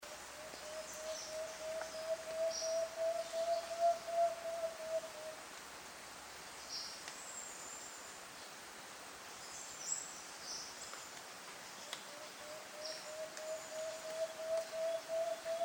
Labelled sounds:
Plain-backed Antpitta (Grallaria haplonota)
- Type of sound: song
- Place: Brisas, Colombia
- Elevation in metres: 1400
- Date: 2021-11-05 08:00